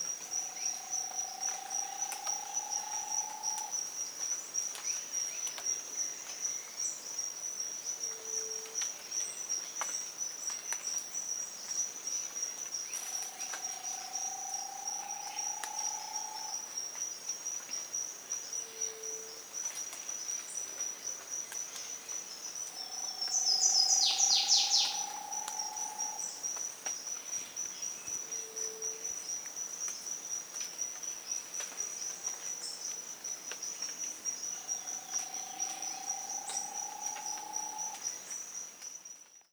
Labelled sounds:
Bahia Tapaculo (Eleoscytalopus psychopompus)
- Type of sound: song